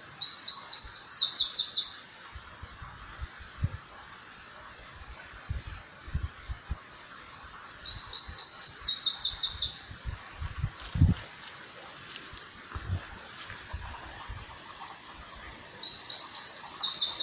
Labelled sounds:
Dull-mantled Antbird (Sipia laemosticta)
- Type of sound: song